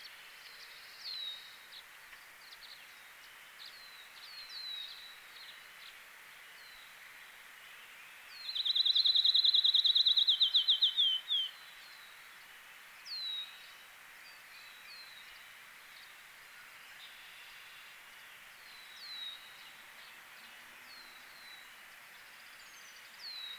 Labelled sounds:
Field Sparrow (Spizella pusilla)
- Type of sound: song